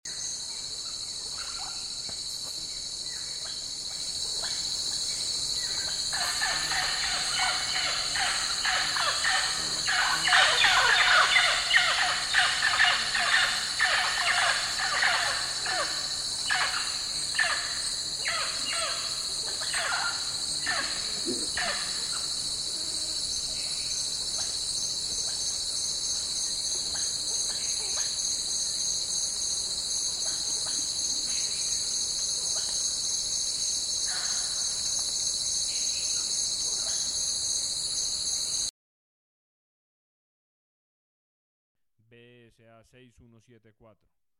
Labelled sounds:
Southern Mealy Amazon (Amazona farinosa)
- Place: PNN Chiribiquete, cunaré- Amú, Colombia
- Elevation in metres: 350
- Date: 2001-01-02